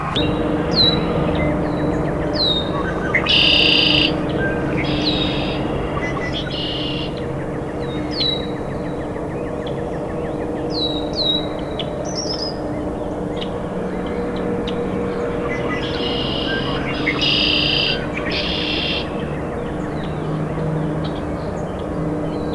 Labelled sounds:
Red-winged Blackbird (Agelaius phoeniceus)
- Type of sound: call, song
- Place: Michigan, Belle Isle, United States
- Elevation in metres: 175
- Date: 2007-03-12
- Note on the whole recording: Three call types, and songs. Score for song